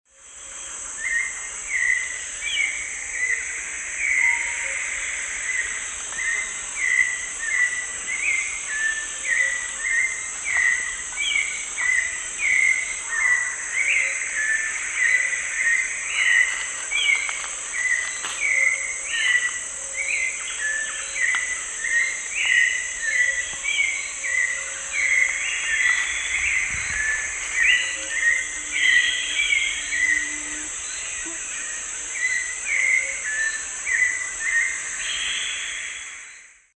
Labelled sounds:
Hauxwell's Thrush (Turdus hauxwelli)
- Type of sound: song
- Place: Loreto: between Iquitos and mouth of Río Napo, Peru
- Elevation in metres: 100